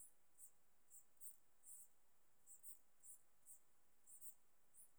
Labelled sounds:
Schmidt's Marbled Bush-cricket (Eupholidoptera schmidti)
- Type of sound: calling song
- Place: Vlorë, Dukat (village), Albania
- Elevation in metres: 370
- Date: 2023-07-28 01:41